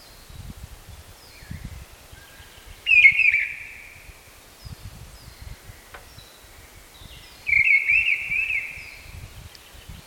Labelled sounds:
Mistle Thrush (Turdus viscivorus)
- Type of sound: song